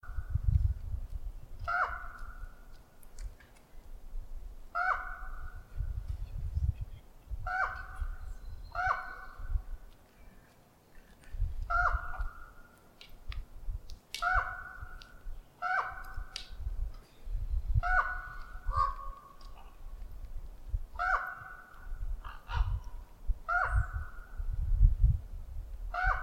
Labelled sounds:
Northern Raven (Corvus corax)
- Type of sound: call
- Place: Manzanita Lake, Lassen National Park, California, United States
- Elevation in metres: 1800
- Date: 2017-07-08 08:00